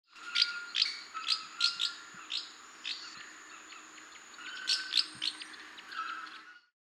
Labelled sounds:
Rufous-bellied Antwren (Isleria guttata)
- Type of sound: call
- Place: Zanderij, Airport area, Suriname
- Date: 2014-03-14